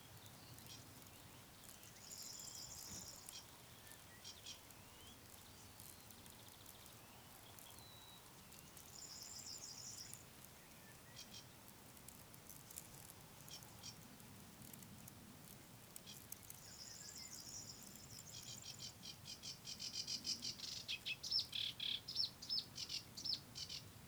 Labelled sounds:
Sedge Warbler (Acrocephalus schoenobaenus)